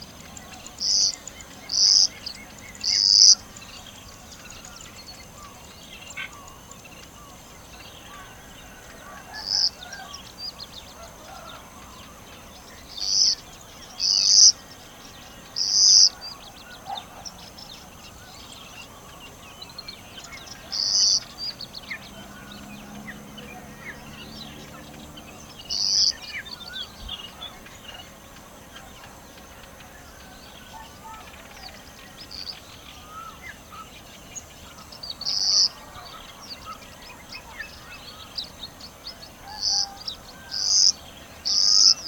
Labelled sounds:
Baikal Bush Warbler (Locustella davidi)
- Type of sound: song